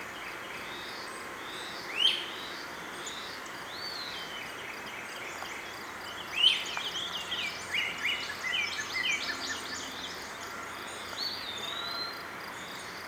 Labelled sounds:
Great Crested Flycatcher (Myiarchus crinitus)
- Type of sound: call